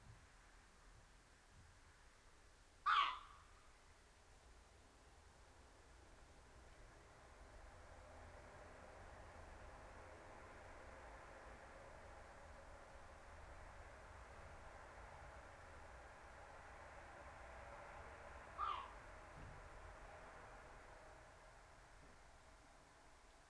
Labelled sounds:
Eurasian Bittern (Botaurus stellaris)
- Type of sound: nocturnal flight call
- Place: Minnertsga, Waadhoeke, Friesland, Netherlands
- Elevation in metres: 0
- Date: 2022-05-06 00:30